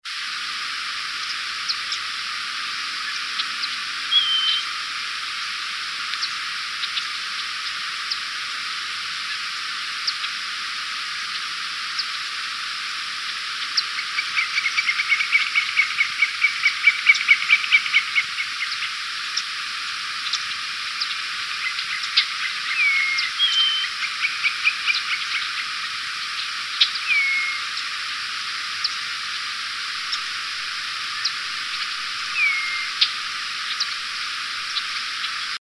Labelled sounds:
Scarlet-headed Blackbird (Amblyramphus holosericeus)
- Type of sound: song
- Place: Reserva Provincial Estricta Otamendi, Campana, Buenos Aires, Argentina
- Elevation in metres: 0
- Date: 2008-06-28